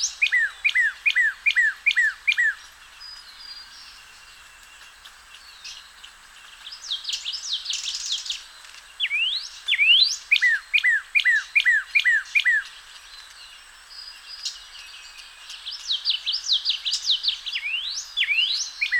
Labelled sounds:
Northern Cardinal (Cardinalis cardinalis)
- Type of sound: song